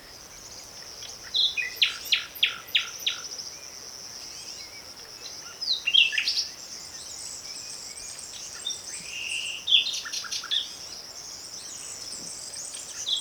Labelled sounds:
Common Nightingale (Luscinia megarhynchos)
- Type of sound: song